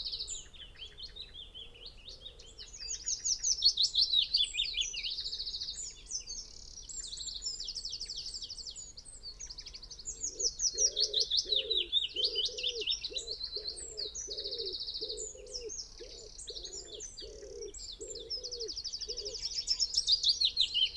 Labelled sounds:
Willow Warbler (Phylloscopus trochilus)